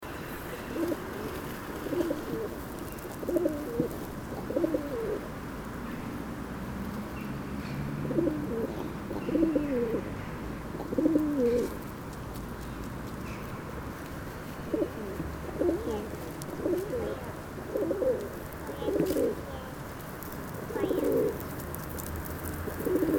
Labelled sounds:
Rock Dove (Columba livia)
- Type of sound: aberrant, song
- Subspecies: livia
- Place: Warszawa (near Warsaw), Warszawa, Masovian Voivodeship, Poland
- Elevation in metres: 90
- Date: 2013-02-16 14:00
- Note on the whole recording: Strange voice on: 4:3 ; 8.8; 9.2 and latter souding like croaking, sound of talons on frozen snow